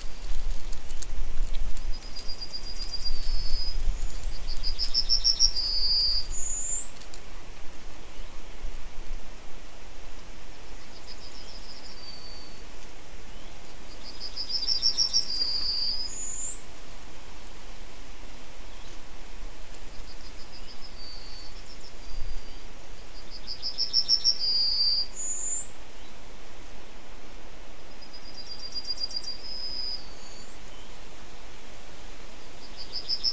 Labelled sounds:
Yellowhammer (Emberiza citrinella)
- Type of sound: song